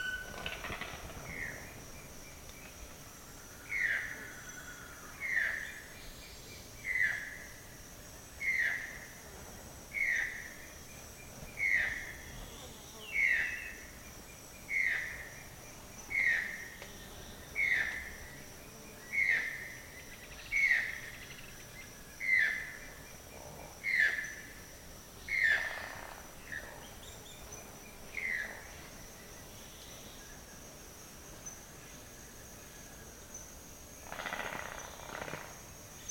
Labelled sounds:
Channel-billed Toucan (Ramphastos vitellinus)
- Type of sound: song